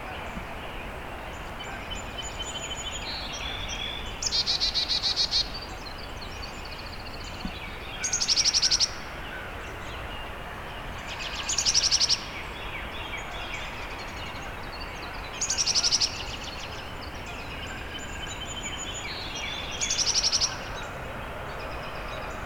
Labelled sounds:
Carolina Chickadee (Poecile carolinensis)